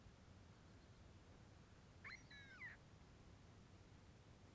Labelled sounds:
Black-headed Gull (Chroicocephalus ridibundus)
- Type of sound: call
- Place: Gmina Rydzyna (near Dąbcze), leszczyński, Wielkopolskie, Poland
- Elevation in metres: 90
- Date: 2019-08-19 06:57